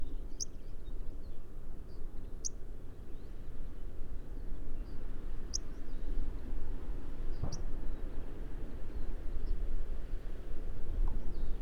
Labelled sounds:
Corn Bunting (Emberiza calandra)
- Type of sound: call
- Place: Ryedale District (near Helperthorpe), North Yorkshire, England, United Kingdom
- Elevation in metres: 80
- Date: 2016-04-05 06:35